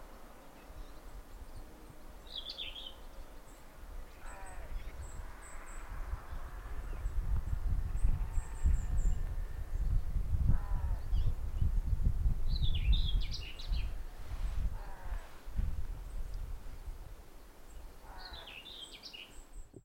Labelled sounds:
Common Whitethroat (Curruca communis)
- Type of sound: song